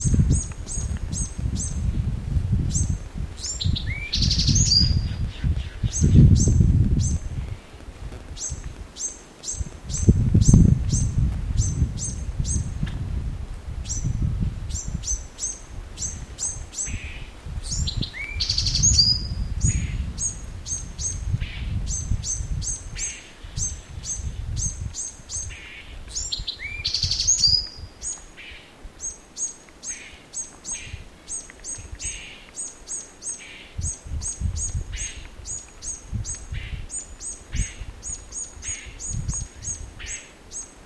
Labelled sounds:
Bewick's Wren (Thryomanes bewickii)
- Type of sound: alarm call
- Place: Rubio Canyon, Altadena, San Gabriel Mountains, Los Angeles County, California, United States
- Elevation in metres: 550
- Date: 2017-02-11 11:49
- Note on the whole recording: Songs and scolding calls made after I played back a recording of the bird singing in this recording. A second wren is also present and was behind me for the first 42 seconds when it flew in front of me and close to the first wren (where the microphone was pointed). Recorded at the floor of a canyon with chaparral and scattered canyon live oaks, California bay, and California sycamore. Equipment: Sony PCM-M10 recorder and a Sennheiser ME67 microphone. Edits: trimmed